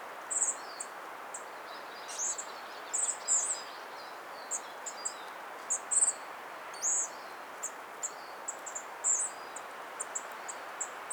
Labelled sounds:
Madeira Firecrest (Regulus madeirensis)
- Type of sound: call